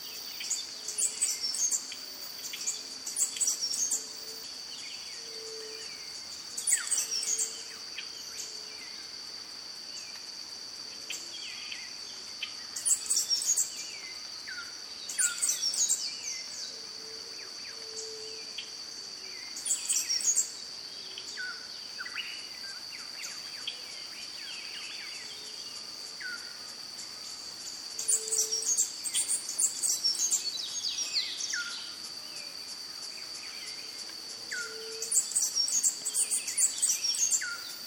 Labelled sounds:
Sooty Grassquit (Asemospiza fuliginosa)
- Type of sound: song
- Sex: female
- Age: adult
- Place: Taquaral de Goiás, Taquaral de Goiás, Goiás, Brazil
- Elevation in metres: 750
- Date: 2023-02-13 6:38
- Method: in the hand